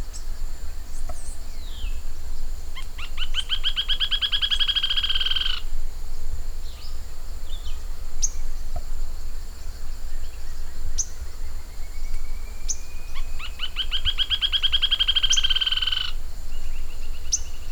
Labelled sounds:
Cinereous-breasted Spinetail (Synallaxis hypospodia)
- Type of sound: song